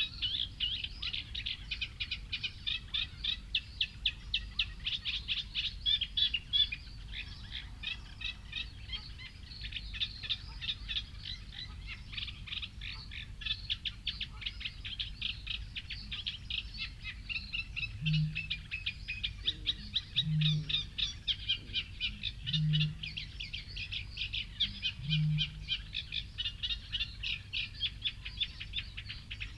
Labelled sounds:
Eurasian Bittern (Botaurus stellaris)
- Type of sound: song